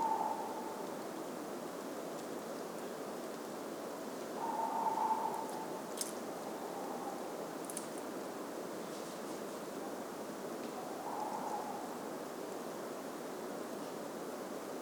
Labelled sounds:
Tawny Owl (Strix aluco)
- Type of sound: song